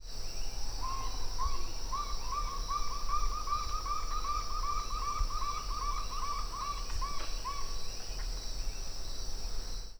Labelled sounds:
Tody Motmot (Hylomanes momotula)
- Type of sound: call
- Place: Chan Chich lodge, Belize
- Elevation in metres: 140
- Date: 2019-03-05 05:54